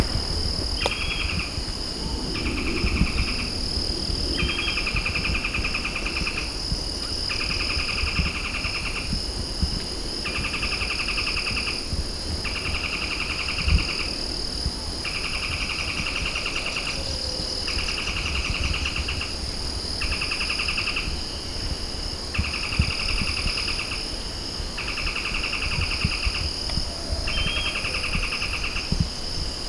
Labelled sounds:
White-crowned Tapaculo (Scytalopus atratus)
- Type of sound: call
- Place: Plataforma, San Martin, Peru
- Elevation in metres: 1600
- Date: 2022-11-10 07:00